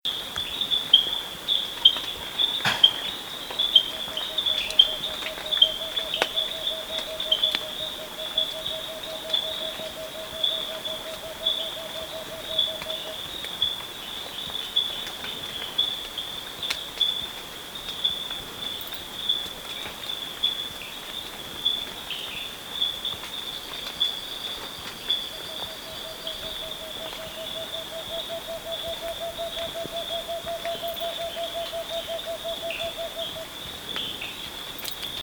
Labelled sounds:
Cloud-forest Screech Owl (Megascops marshalli)
- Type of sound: song
- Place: Pampa Grande, Santa Cruz, Bolivia
- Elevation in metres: 1800
- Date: 2017-10-20 05:00
- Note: Foggy conditions made it difficult to take images